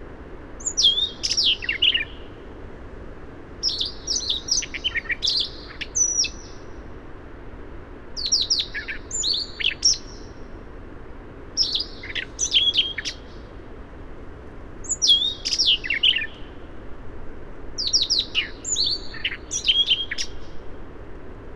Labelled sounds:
Siberian Rubythroat (Calliope calliope)
- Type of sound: song